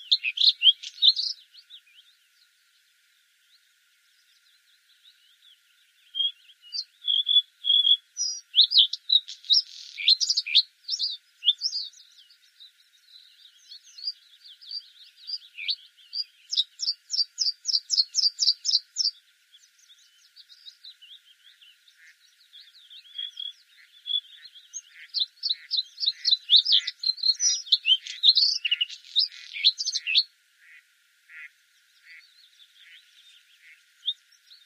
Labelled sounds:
Bluethroat (Luscinia svecica)
- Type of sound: song